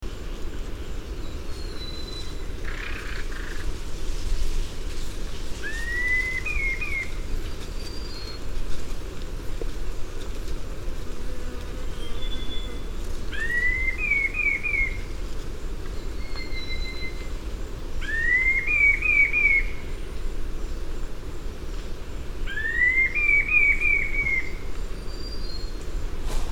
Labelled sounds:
Red-tailed Laughingthrush (Trochalopteron milnei)
- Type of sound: song
- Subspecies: sharpei
- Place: Ngoc Laj pass on road to Tam Ky, Kon Tum province, Vietnam
- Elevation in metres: 1560
- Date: 2017-02-13 13:17
- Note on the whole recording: Two birds in presence, both vocalizing. Just 350m W of the pass, and N of the road, immediately adjacent to a natural pool with frogs that looks like a picnic site